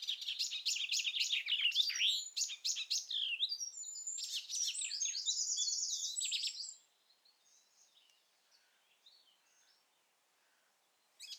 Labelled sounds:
Icterine Warbler (Hippolais icterina)
- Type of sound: song